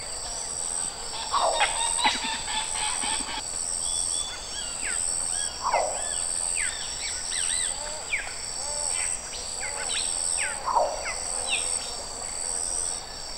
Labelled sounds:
Striated Heron (Butorides striata)
- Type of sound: song?
- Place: Boca de Macareo, Delta Amac, Venezuela
- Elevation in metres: 20
- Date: 2003-08-03 17:00
- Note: ID certainty 100%. (Archiv. tape 175 side B track 17 seq. A)